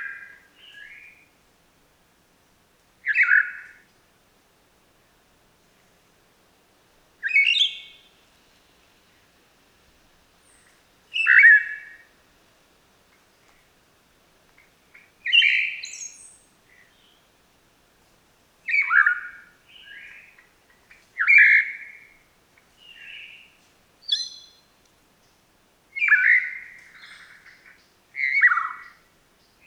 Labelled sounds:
Amami Thrush (Zoothera major)
- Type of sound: song